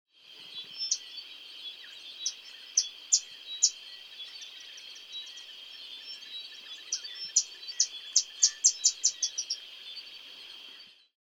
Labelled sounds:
Copper Sunbird (Cinnyris cupreus)
- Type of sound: call
- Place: Mutinondo Wilderness area, Northern Province, Zambia
- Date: 2017-12-13 05:45